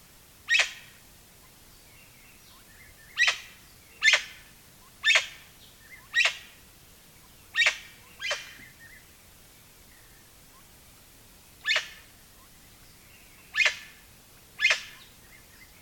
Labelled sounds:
Colombian Chachalaca (Ortalis columbiana)
- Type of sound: call